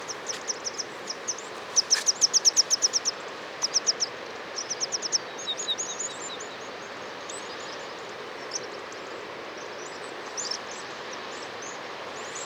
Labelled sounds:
European Rock Pipit (Anthus petrosus)
- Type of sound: call, song, subsong
- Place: Île-de-Sein, Finistère, Bretagne, France
- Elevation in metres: 0
- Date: 2019-10-08 09:00